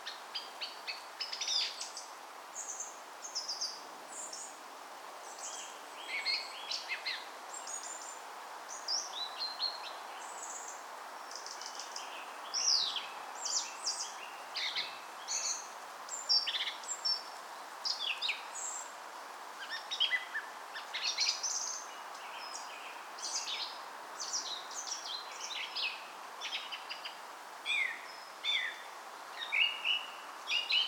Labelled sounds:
Song Thrush (Turdus philomelos)
- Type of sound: song
- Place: Chelmsford (near Stock), Essex, England, United Kingdom
- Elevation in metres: 100
- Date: 2018-11-25 07:30
- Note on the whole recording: This was recorded in a small wood and the bird was quite high up in the trees but I couldn't see it. The song sounds like a song thrush but not quite finished. Would this be a sub-song? I have heard of these but know little about them. This was recorded this morning (25th November) and I wouldn't normally expect to hear song thrushes until January or February. There is a lot of wind noise - I have reduced some but it is still quite noisy. Many thanks to David M for confirmation on the ID